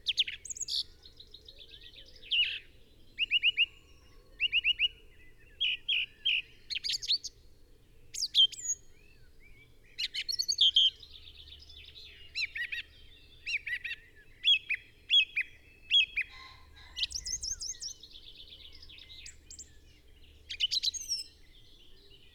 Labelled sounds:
Song Thrush (Turdus philomelos)
- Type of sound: song